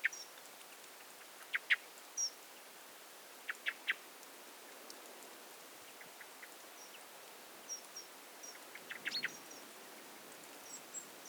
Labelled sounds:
Song Thrush (Turdus philomelos)
- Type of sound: alarm call